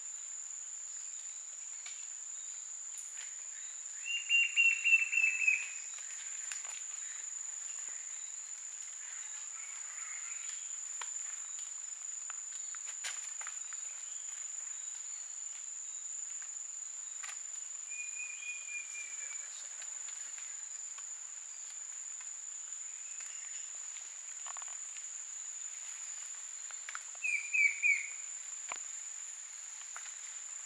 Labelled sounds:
Fringe-backed Fire-eye (Pyriglena atra)
- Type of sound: song
- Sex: female, male
- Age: adult
- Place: Catu, Bahia, Brazil
- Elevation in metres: 100
- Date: 2022-03-24 07:35
- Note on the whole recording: Calls from male and female pair in remnant forest. About 15 meters away in dense forest. Same pair as XC713366 but 5 minutes later and moving in dense large shrubs